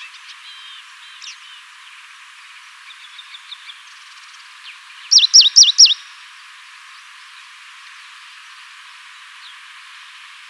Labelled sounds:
Dusky Warbler (Phylloscopus fuscatus)
- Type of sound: song